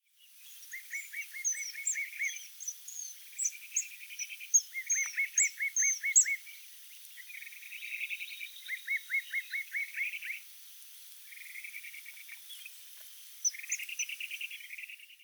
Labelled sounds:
Cook's Swift (Apus cooki)
- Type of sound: call
- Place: Muang Nan Highlands (Buffalo farm area), Luang Prabang, Laos
- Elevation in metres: 1700
- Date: 2022-05-01 10:30
- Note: Several birds calling during aerial chases